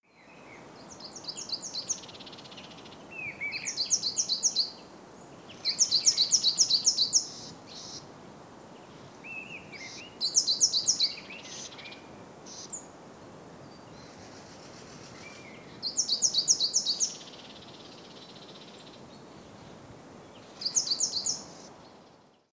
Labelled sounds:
Coal Tit (Periparus ater)
- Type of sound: song
- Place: Pozantı, Adana, Turkey
- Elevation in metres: 1700
- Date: 2020-12-17 09:20